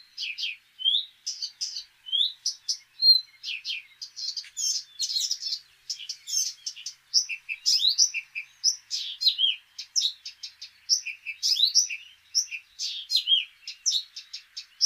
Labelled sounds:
Blyth's Reed Warbler (Acrocephalus dumetorum)
- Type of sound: song